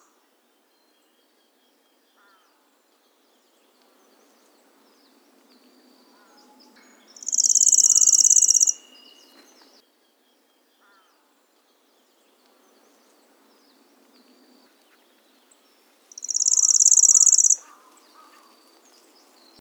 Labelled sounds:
Lanceolated Warbler (Locustella lanceolata)
- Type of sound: song